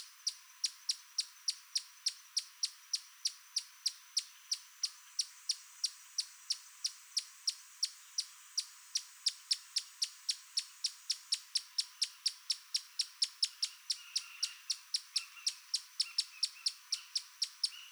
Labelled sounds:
Violet-capped Woodnymph (Thalurania glaucopis)
- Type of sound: song